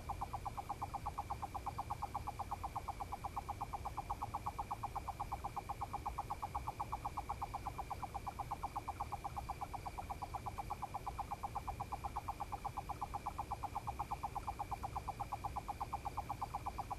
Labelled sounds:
Red-necked Nightjar (Caprimulgus ruficollis)